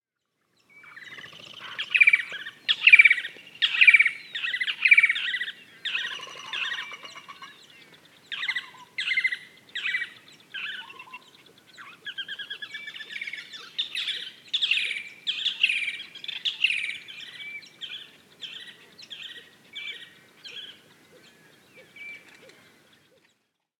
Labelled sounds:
Red-backed Kingfisher (Todiramphus pyrrhopygius)
- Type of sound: call
- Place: Tibooburra, New South Wales, Australia
- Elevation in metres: 170
- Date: 2016-09-06 08:00